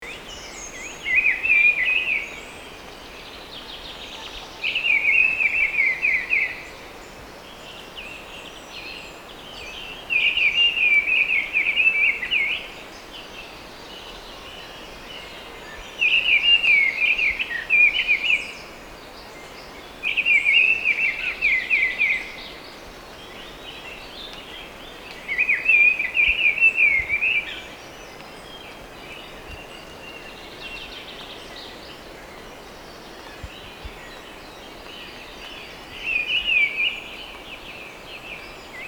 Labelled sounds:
Mistle Thrush (Turdus viscivorus)
- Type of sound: song
- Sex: male
- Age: adult
- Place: Arrondissement de Pamiers (near Montferrier), Ariège, Occitanie, France
- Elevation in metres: 700
- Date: 2023-05-14 06:30
- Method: in the hand